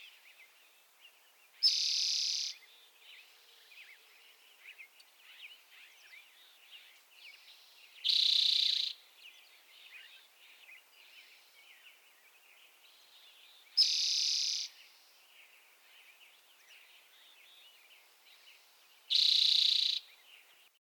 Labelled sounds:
Spotted Towhee (Pipilo maculatus)
- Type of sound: song